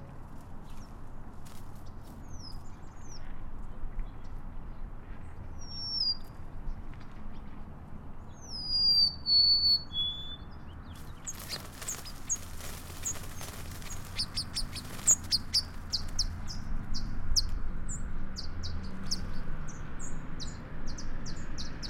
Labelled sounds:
Golden-crowned Sparrow (Zonotrichia atricapilla)
- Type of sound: individuals